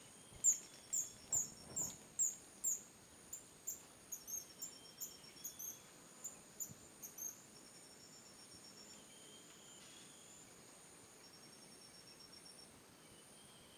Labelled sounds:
African Pygmy Kingfisher (Ispidina picta)
- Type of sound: call, song
- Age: adult
- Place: Djomo, Bayanga, Sangha-Mbare, Central African Republic
- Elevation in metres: 380
- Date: 2020-12-21 13:00